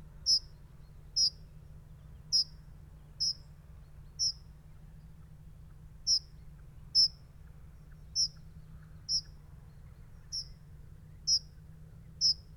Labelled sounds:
Dunnock (Prunella modularis)